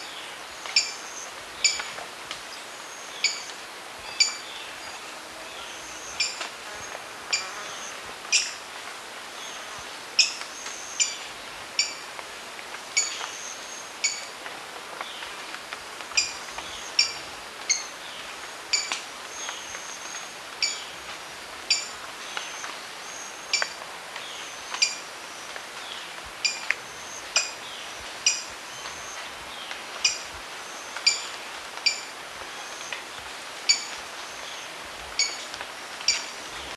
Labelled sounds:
White-bellied Tody-Tyrant (Hemitriccus griseipectus)
- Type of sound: call